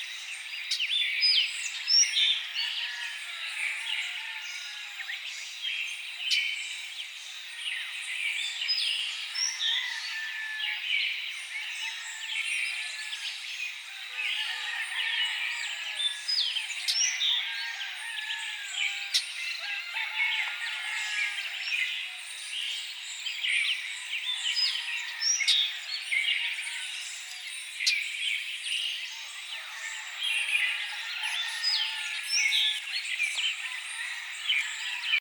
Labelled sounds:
Puerto Rican Oriole (Icterus portoricensis)